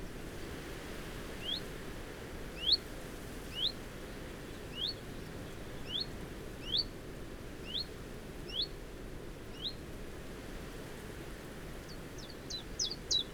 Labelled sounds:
Willow Warbler (Phylloscopus trochilus)
- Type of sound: call, song
- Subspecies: trochilus
- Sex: male
- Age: adult
- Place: Ryedale District (near Helperthorpe), North Yorkshire, England, United Kingdom
- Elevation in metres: 80
- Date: 2022-05-27 06:42
- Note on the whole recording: Willow warbler call ... song ... not edited ... background noise ... recorded close to nest site